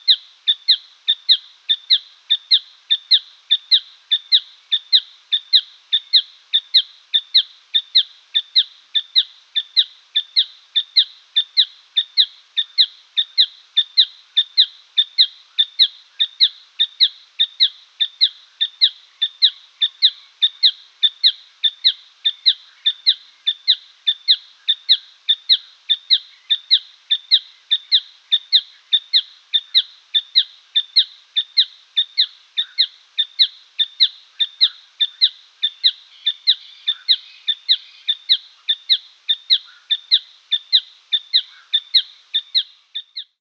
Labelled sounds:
Magellanic Tapaculo (Scytalopus magellanicus)
- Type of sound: song